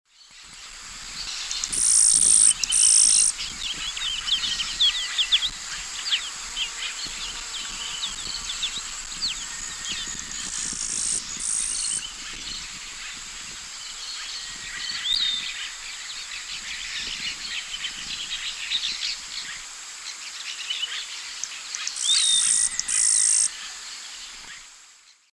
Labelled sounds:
Yellow-browed Sparrow (Ammodramus aurifrons)
- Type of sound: song
- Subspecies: aurifrons
- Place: Sucumbíos: 'La Selva Jungle Lodge', n bank Río Napo, Ecuador
- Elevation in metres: 220